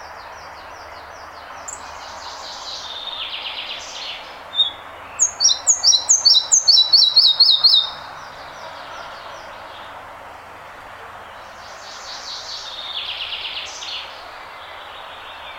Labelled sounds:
Red-breasted Flycatcher (Ficedula parva)